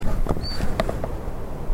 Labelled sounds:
Common Chiffchaff (Phylloscopus collybita)
- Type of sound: call
- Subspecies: tristis
- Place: Shabla, Shabla, Dobrich Province, Bulgaria
- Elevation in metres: 10
- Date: 2012-12-30 11:00